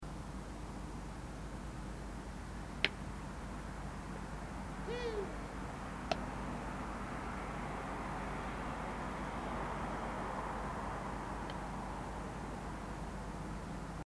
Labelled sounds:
Long-eared Owl (Asio otus)
- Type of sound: call, flight call, nocturnal flight call, song
- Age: adult
- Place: Mortel, Mook en Middelaar, Limburg, Netherlands
- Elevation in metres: 20
- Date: 2023-04-05 23:41